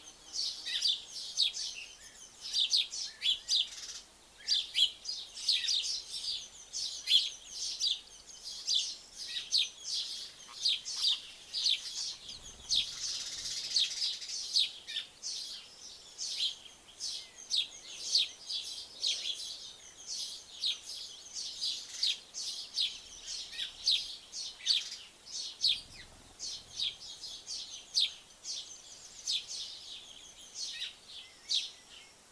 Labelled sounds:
House Sparrow (Passer domesticus)